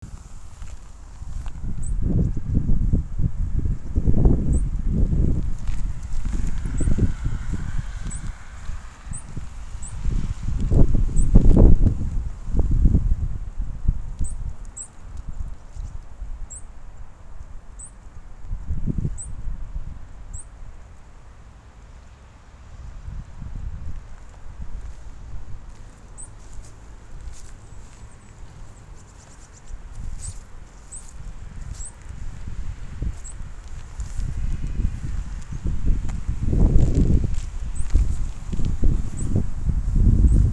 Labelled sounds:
Eurasian Nuthatch (Sitta europaea)
- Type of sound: call
- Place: Kalmar, Kalmar, Kalmar län, Sweden
- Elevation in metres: 10
- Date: 2023-01-30 12:23